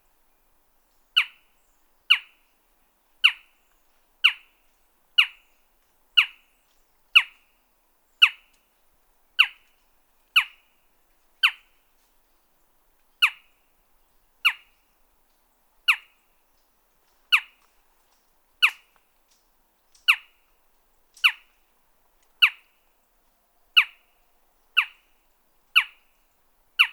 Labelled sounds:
Junin Tapaculo (Scytalopus gettyae)
- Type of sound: song